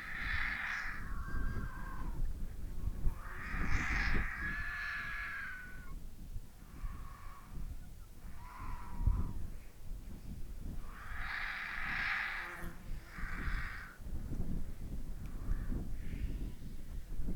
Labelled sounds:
Griffon Vulture (Gyps fulvus)
- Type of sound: call